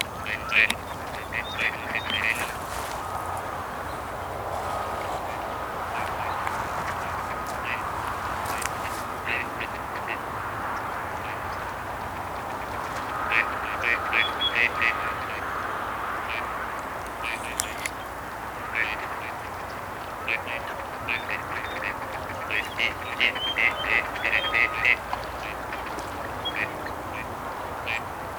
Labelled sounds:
Gadwall (Mareca strepera)
- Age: adult
- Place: Ventura Settling Ponds, Ventura County, California, United States
- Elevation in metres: 10
- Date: 2021-03-03 08:30